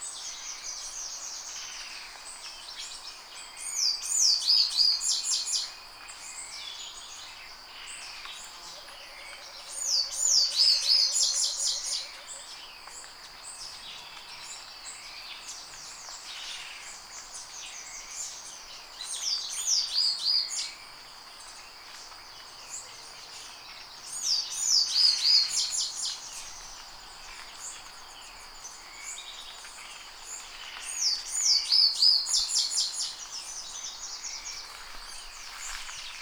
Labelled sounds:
Choco Brushfinch (Atlapetes crassus)
- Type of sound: song